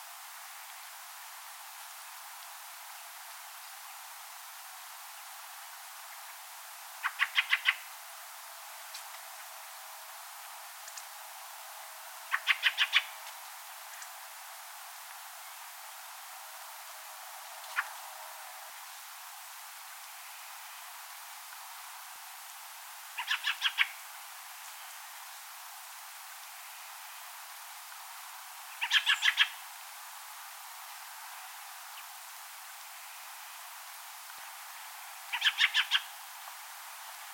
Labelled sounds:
Fieldfare (Turdus pilaris)
- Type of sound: call